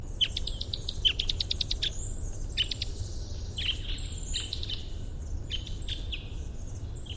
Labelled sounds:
Grey Silky-flycatcher (Ptiliogonys cinereus)
- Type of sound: call
- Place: Mex DF entrance Desierto de los Leones, Mexico
- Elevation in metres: 2900
- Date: 2015-06-16 09:00
- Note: a small group flying over